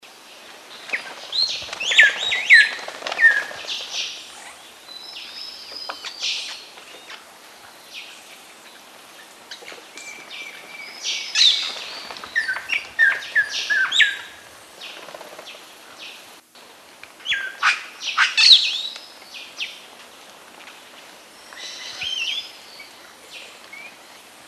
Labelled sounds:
Cinnamon-vented Piha (Lipaugus lanioides)
- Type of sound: call
- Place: Parque do Zizo, Tapiraí, São Paulo, Brazil
- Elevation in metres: 670
- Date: 2007-04-04 15:30
- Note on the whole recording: DCB 575-11, natural and after play-back, at agonistic encounter between three individuals